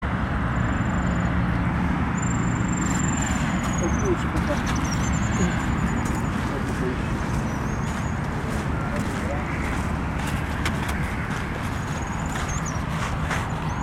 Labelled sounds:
Indochinese Bush Lark (Mirafra erythrocephala)
- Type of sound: call, song
- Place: Tambon Hua Hin, Amphoe Hua Hin, Chang Wat Prachuap Khiri Khan, Thailand
- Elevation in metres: 10
- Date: 2016-01-19 08:30